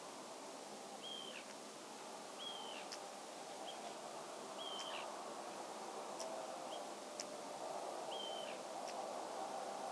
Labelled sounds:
Arctic Tern (Sterna paradisaea)
- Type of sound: call, flight call, nocturnal flight call
- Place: Knott End-on-Sea, Fylde, Lancashire, England, United Kingdom
- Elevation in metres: 0
- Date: 2019-05-14 02:06